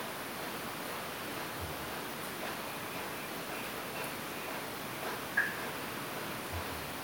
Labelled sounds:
Water Rail (Rallus aquaticus)
- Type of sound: flight call
- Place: Rödigen (near Lehesten), Thüringen, Germany
- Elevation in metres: 320
- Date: 2019-05-20 01:30